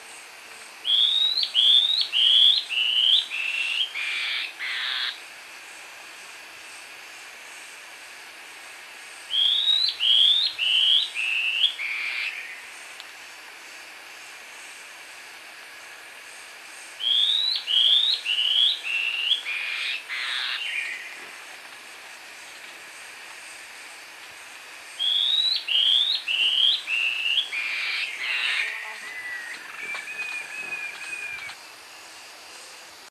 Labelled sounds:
White-throated Antbird (Oneillornis salvini)